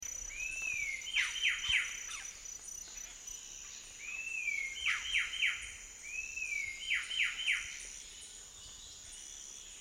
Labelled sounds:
Coraya Wren (Pheugopedius coraya)
- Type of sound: song
- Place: San Lorenzo, Loreto, Peru
- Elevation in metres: 160
- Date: 2013-06-21